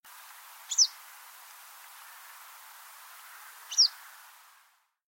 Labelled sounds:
Western Yellow Wagtail (Motacilla flava)
- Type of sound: flight call
- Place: Ried bei Kerzers, See, Fribourg, Switzerland
- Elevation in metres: 440
- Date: 2017-07-31 11:00